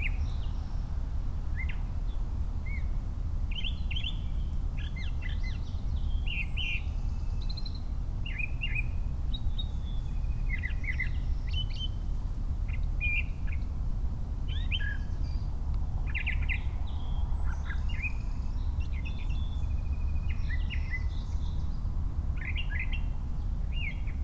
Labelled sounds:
Brown Thrasher (Toxostoma rufum)
- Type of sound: song